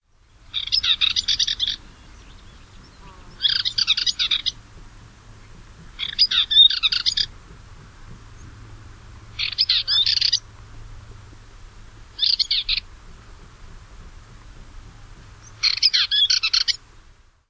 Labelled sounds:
Dartford Warbler (Curruca undata)
- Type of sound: song
- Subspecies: undata
- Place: Corte, Corsica, France
- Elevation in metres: 550
- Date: 2011-04-03 07:00